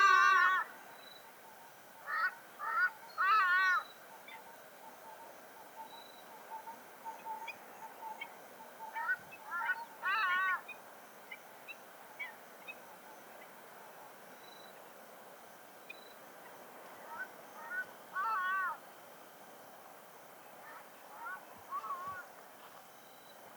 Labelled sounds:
Hadada Ibis (Bostrychia hagedash)
- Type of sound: flight call